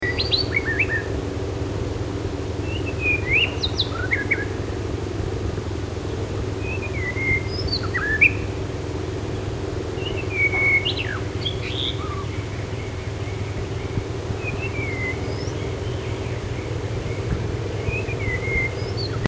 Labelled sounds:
White-vented Shama (Copsychus niger)
- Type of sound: song
- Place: St. Pauls National Park, Palawan, Philippines
- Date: 1994-01-03